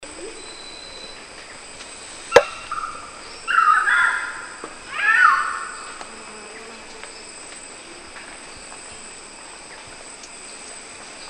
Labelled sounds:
Orange-footed Scrubfowl (Megapodius reinwardt)
- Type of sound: song
- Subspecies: reinwardt
- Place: Kwatu Lodge (clearing location), Ketu River (Elevala River tributary), Western Province, Papua New Guinea
- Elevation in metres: 40
- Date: 2015-07-24 14:28